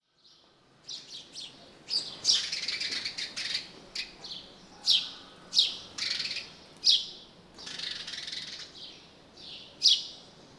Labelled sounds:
House Sparrow (Passer domesticus)
- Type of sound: alarm call, begging call, call
- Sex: female
- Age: juvenile
- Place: Azores, São Miguel Island, Povoação, Nossa Senhora dos Remédios, Portugal
- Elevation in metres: 200
- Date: 2015-07-02 07:00
- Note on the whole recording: A fledgeling calling from the ground with its mother alarming nearby